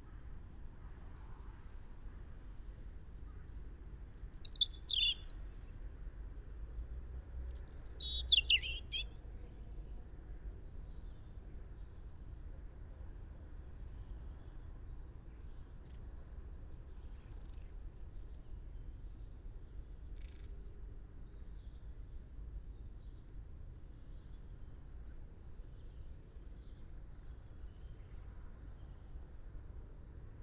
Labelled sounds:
European Robin (Erithacus rubecula)
- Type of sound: song